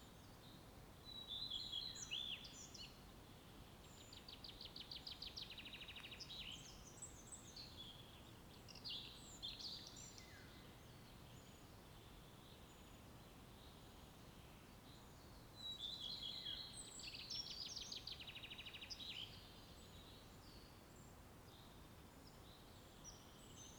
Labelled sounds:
Common Redstart (Phoenicurus phoenicurus)
- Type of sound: song